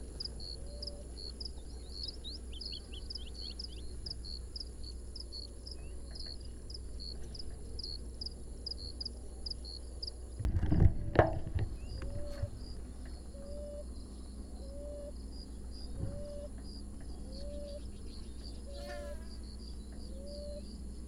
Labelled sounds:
Common Ground Dove (Columbina passerina)
- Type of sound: song